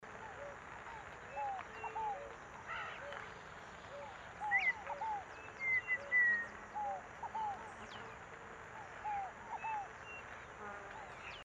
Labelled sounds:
Red-winged Tinamou (Rhynchotus rufescens)
- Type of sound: alarm call
- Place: Santa Vitória, MG, Brazil
- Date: 2009-12-29 07:50